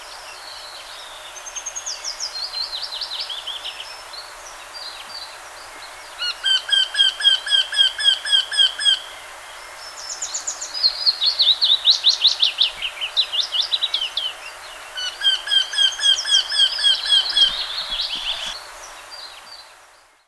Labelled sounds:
Eurasian Wryneck (Jynx torquilla)
- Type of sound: song